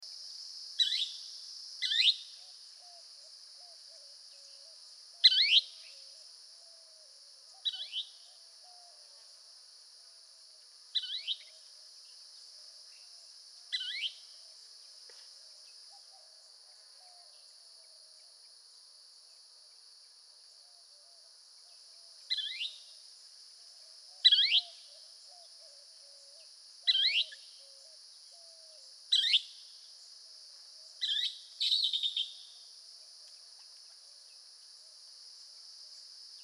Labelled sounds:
Thick-billed Kingbird (Tyrannus crassirostris)
- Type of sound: call
- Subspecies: pompalis
- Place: Singayta, San Blas, Nayarit, Mexico
- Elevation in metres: 10
- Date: 2019-04-28 17:53